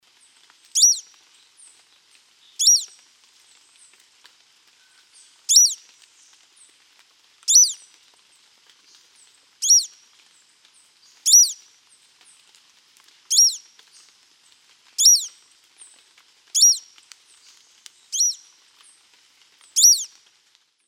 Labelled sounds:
Social Flycatcher (Myiozetetes similis)
- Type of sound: call
- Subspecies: pallidiventris
- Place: Caraguatatuba, SP. Rio Mococa, Brazil
- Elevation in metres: 10
- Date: 2001-10-24 09:08